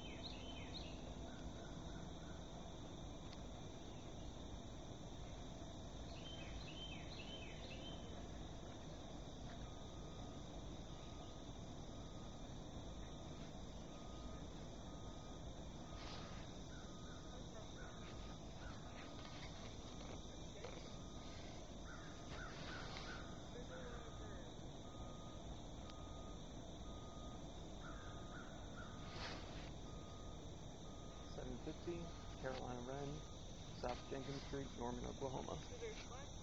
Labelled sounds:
Carolina Wren (Thryothorus ludovicianus)
- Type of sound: song